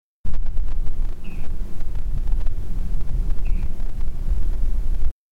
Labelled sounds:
Eurasian Dotterel (Charadrius morinellus)
- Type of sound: flight call
- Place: Ringingen, Schwäbische Alb, Baden-Württemberg, Germany
- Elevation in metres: 820
- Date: 2011-09-01 9:45
- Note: adult bird shortly before landing on the same field where it was flushed by me